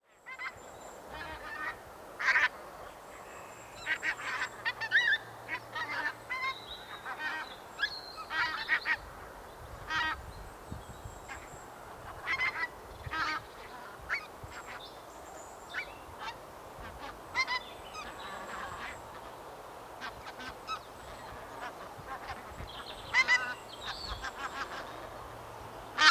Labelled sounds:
Pink-footed Goose (Anser brachyrhynchus)
- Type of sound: call, flight call
- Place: King's Lynn and West Norfolk District (near Bawsey), Norfolk, England, United Kingdom
- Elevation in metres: 10
- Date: 2022-10-02 08:00